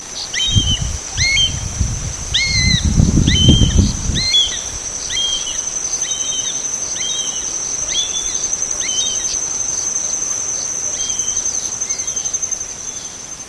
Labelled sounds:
Long-winged Harrier (Circus buffoni)
- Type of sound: call
- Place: Laguna del Diario, Maldonado, Uruguay
- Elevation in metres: 5
- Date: 2013-12-21 09:00